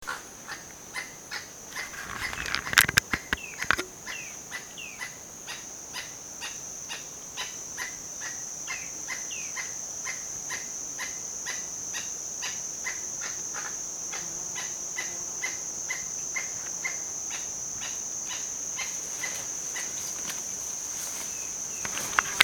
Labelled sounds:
Grey-throated Toucanet (Aulacorhynchus griseigularis)
- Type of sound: song
- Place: Mesenia Santa Ines, Andes Antioquia, Colombia
- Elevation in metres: 2700
- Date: 2014-06-07 06:00